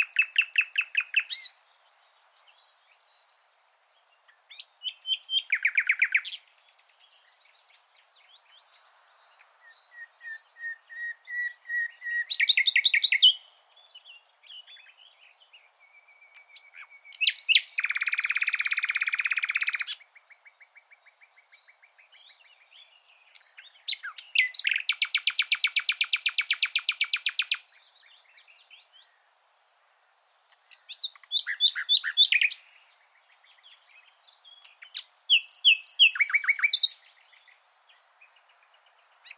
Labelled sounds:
Common Nightingale (Luscinia megarhynchos)
- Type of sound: song